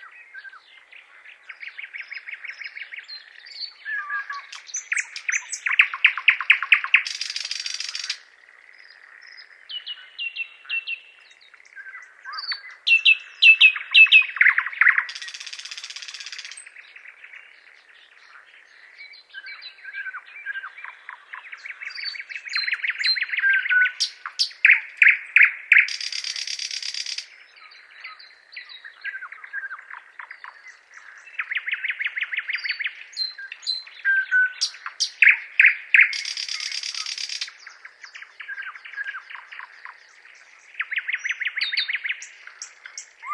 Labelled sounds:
Thrush Nightingale (Luscinia luscinia)
- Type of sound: song